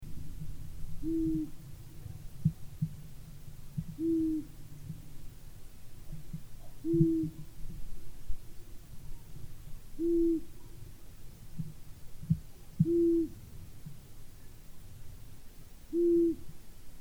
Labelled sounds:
Long-eared Owl (Asio otus)
- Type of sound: song
- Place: Dmitrovka, Талдомский, Moskovskaya oblast', Russian Federation
- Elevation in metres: 150
- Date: 2016-03-12 21:30